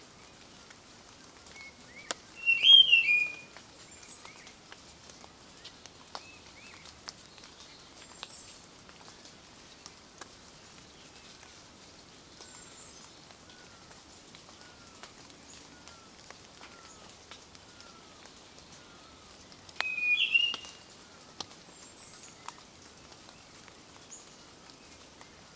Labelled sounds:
Blue-fronted Robin (Cinclidium frontale)
- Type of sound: song
- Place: Ilam, Eastern Region, Nepal
- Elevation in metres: 2400
- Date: 2017-04-22 17:00
- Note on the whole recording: A very difficult bird to see. I didn't manage to in the morning, but after trying for another hour at the end of the day, I got one brief but good view. This was also when I made the recording. I tried to use tape for this too, but that was a relatively long time before the recording, so it probably didn't have much influence on it. As you can hear it was another drizzly afternoon